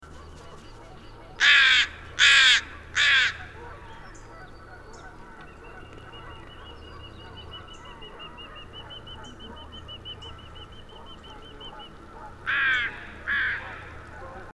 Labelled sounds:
American Crow (Corvus brachyrhynchos)
- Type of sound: call
- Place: English Camp, San Juan Island National Historical Park, San Juan Co., Washington, United States
- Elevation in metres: 0
- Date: 2011-04-22 15:00
- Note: natural vocalization. Crows in NW Washington are somewhat questionable as to specific identity, but the ones on the San Juan Islands are reputed to be good Northwestern Crows